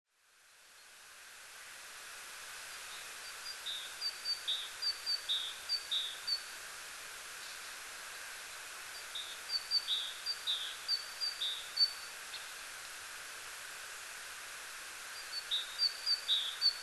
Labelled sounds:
Great Tit (Parus major)
- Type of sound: song, song (spring song - strange)
- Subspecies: major
- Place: Wawer Vistula River, Warsaw, Poland
- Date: 2009-02-12 15:00